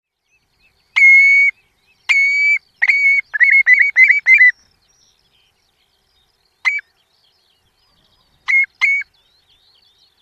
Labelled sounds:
Common Redshank (Tringa totanus)
- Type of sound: call, song
- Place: Coastal meadows near Põgari-Sassi, Estonia
- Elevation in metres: 0
- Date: 2018-05-26 08:37